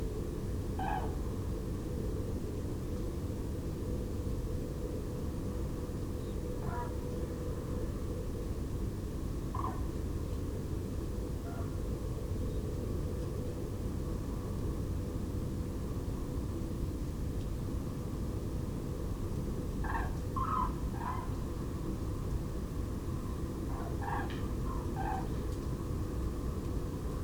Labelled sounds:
Common Crane (Grus grus)
- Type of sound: nocturnal flight call
- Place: Neu Wulmstorf (Harburg, Niedersachsen), Germany
- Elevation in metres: 10
- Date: 2020-10-12 00:40
- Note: most frequent calls starting at 0:18